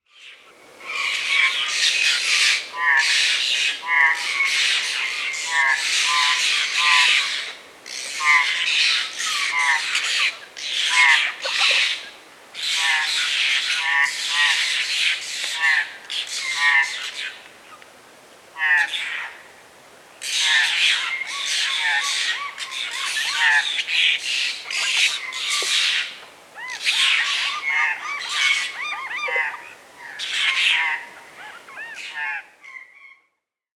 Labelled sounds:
Apostlebird (Struthidea cinerea)
- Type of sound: alarm call
- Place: Mount Moffatt, Maranoa Regional, Queensland, Australia
- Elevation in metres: 650
- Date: 2018-08-22 08:30
- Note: Mobbing Australian Magpie